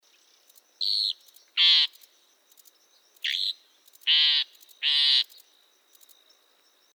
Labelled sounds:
Loggerhead Shrike (Lanius ludovicianus)
- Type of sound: call
- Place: San Simon Cienega, Cochise County, Arizona, United States
- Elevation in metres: 1100
- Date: 2014-09-24 08:55
- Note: two types of call, from the top of a tall, isolated mesquite, somewhat tentative, like it started twice but didn't finish, and it did not vocalize again for three minutes while I waited